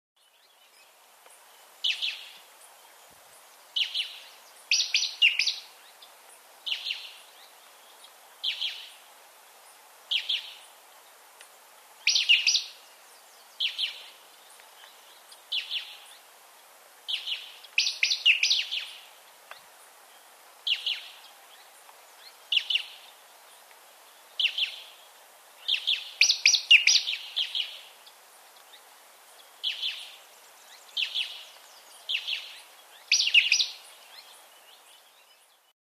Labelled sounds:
Beautiful Jay (Cyanolyca pulchra)
- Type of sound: call
- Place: Carchi: Chilma Alto, Ecuador
- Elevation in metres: 2260
- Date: 2002-03-08 06:30